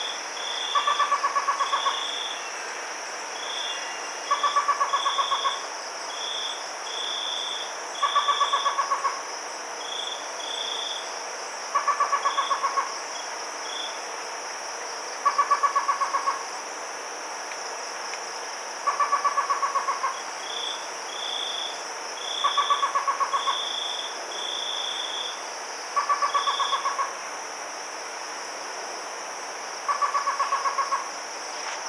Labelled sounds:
Red-legged Crake (Rallina fasciata)
- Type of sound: call
- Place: National University of Singapore, Singapore
- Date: 2021-06-25 21:08